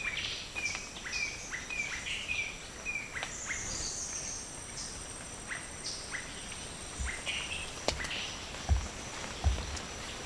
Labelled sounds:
Yellow-throated Antwren (Myrmotherula ambigua)